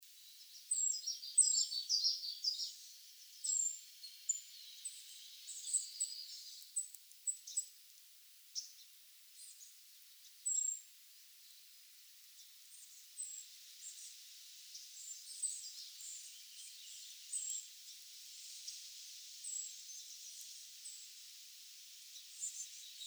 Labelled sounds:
Brown Creeper (Certhia americana)
- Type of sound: call
- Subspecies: occidentalis
- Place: Stewart, British Columbia, Canada
- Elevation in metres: 20
- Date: 2014-06-24 12:01
- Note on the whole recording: foraging apparent family group, occasional calls; rather brown subspecies, with rump perhaps buffy, but rump not seen well